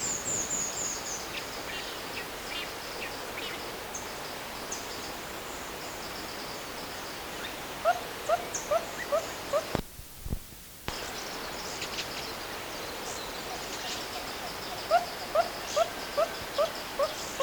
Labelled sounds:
Long-tailed Ground Roller (Uratelornis chimaera)
- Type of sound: song